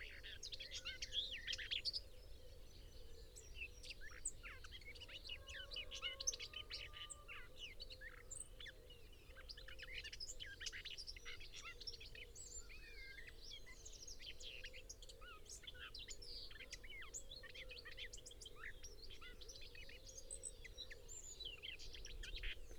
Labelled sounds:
Common Whitethroat (Curruca communis)